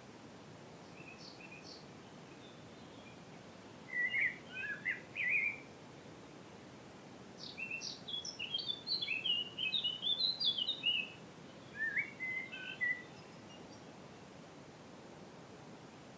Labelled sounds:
Eurasian Blackcap (Sylvia atricapilla)